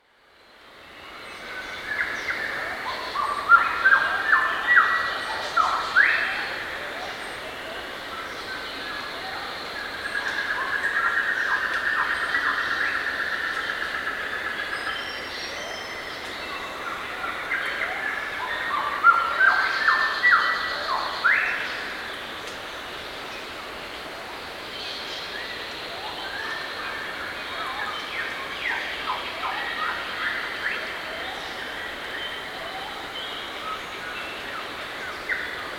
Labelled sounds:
Albert's Lyrebird (Menura alberti)
- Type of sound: song
- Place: Nightcap National Park (near Nightcap), New South Wales, Australia
- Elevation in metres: 460
- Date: 2015-05-29 07:00